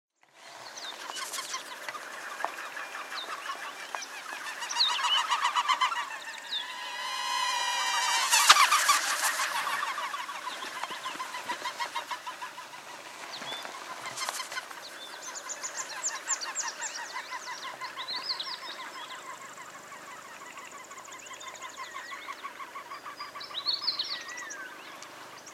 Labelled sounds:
Snow Pigeon (Columba leuconota)